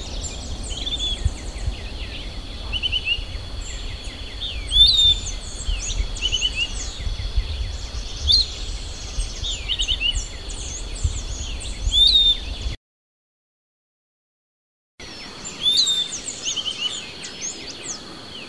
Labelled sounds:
Piratic Flycatcher (Legatus leucophaius)
- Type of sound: song